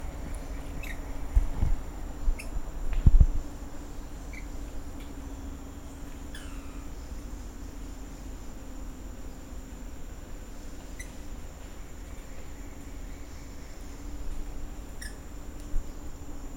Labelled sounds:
Northern Bentbill (Oncostoma cinereigulare)
- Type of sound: call, song
- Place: Carara National Park, Puntarenas Province, Costa Rica
- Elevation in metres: 20
- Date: 2022-04-24 10:30